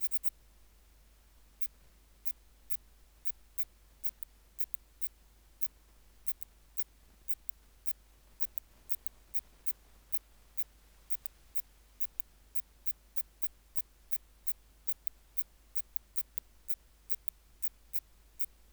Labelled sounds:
Sickle-bearing Bush-cricket (Phaneroptera falcata)